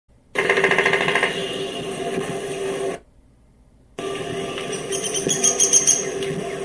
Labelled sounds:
Downy Woodpecker (Dryobates pubescens)
- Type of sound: drum, rattle
- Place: Blue Marsh Lake Stilling Basin, Berks County, United States
- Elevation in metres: 90
- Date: 2009-04-26 18:57
- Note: rappin 'n rattlin